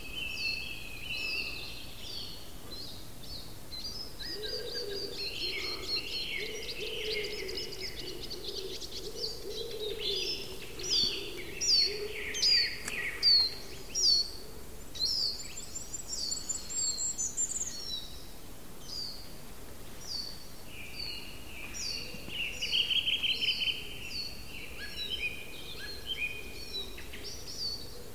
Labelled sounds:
Eurasian Siskin (Spinus spinus)